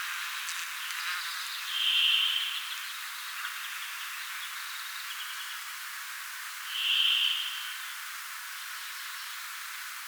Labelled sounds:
Brambling (Fringilla montifringilla)
- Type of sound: call